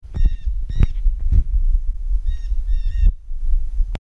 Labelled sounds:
Golden-capped Parakeet (Aratinga auricapillus)
- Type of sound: call
- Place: Iporá, State of Goiás, Brazil
- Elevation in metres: 600
- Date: 2014-03-03 07:41
- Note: Specimens were recorded flying over the Macaco's Farm. I thank Dhego Ramon dos Santos by help during fieldwork. This record is part of Mateus França de Souza's studies, UEG-RENAC